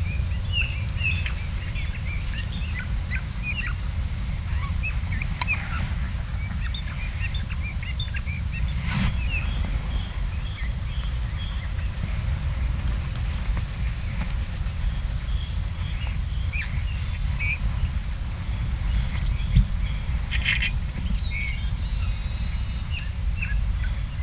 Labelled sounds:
Eurasian Bullfinch (Pyrrhula pyrrhula)